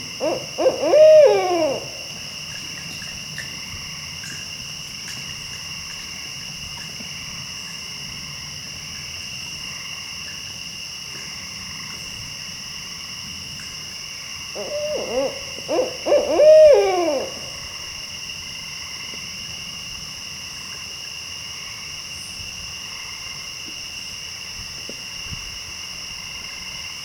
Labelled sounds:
Barred Owl (Strix varia)
- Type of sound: call